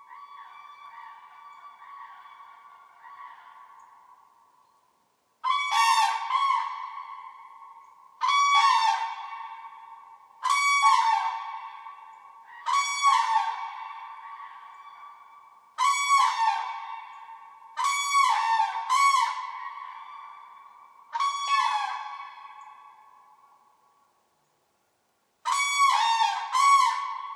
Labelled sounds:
Common Crane (Grus grus)
- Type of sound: call